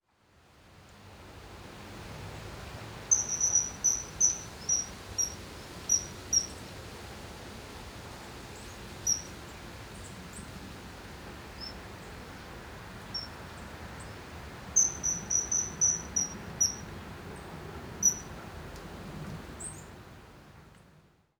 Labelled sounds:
Common Kingfisher (Alcedo atthis)
- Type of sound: call, flight call
- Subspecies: bengalensis
- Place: Haiwan Forest Park, Fengxian, Shanghai, China
- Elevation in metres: 0
- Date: 2022-11-27 14:53